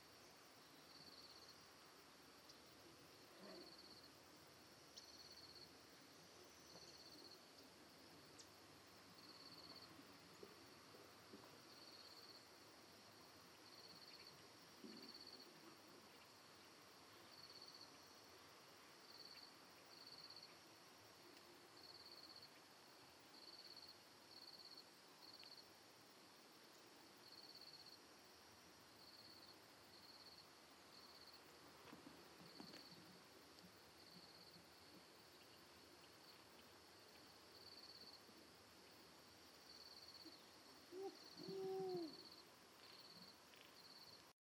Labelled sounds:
Greater Roadrunner (Geococcyx californianus)